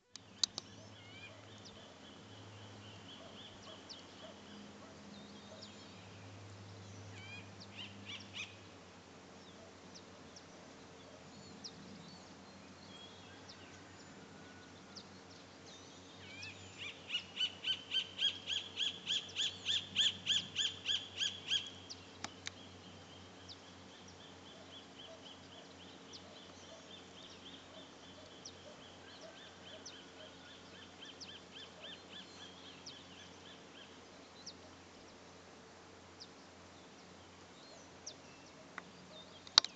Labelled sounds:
Roadside Hawk (Rupornis magnirostris)
- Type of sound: call
- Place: Saboya, Boyacá, Colombia
- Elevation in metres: 2500
- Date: 2016-01-20 10:00